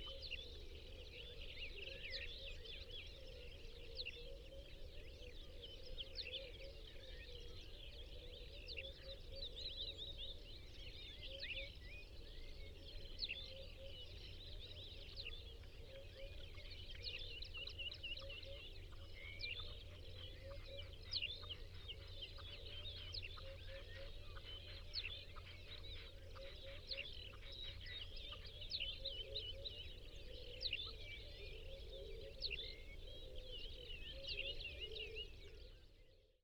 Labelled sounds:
Dupont's Lark (Chersophilus duponti)
- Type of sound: call